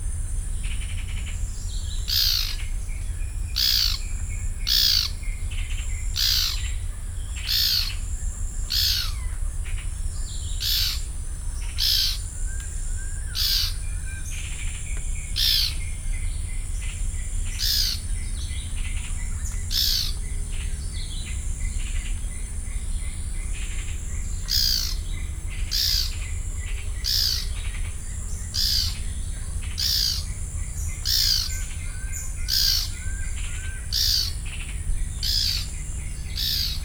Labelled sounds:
Dusky Antbird (Cercomacroides tyrannina)
- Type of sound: call